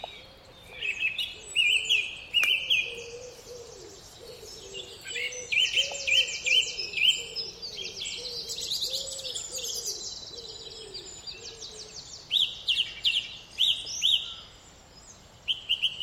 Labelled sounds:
Song Thrush (Turdus philomelos)
- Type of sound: song